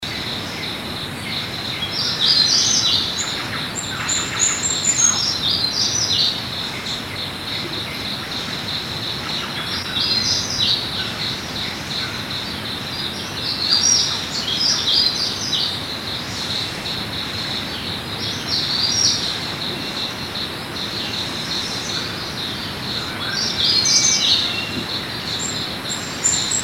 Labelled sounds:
Makira Leaf Warbler (Phylloscopus makirensis)
- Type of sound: song
- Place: Baranaigasi Ridge, Makira, Solomon Islands
- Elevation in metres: 900
- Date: 2006-12-04 06:45
- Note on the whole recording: Tape ref. B 306-332